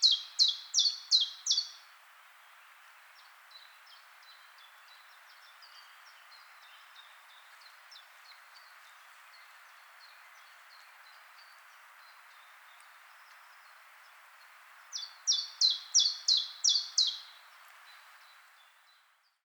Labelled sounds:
Common Chiffchaff (Phylloscopus collybita)
- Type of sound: song